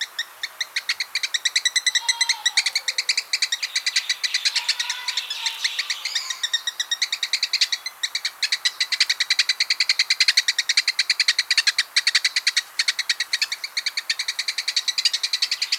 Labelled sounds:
Des Murs's Wiretail (Sylviorthorhynchus desmurii)
- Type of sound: alarm call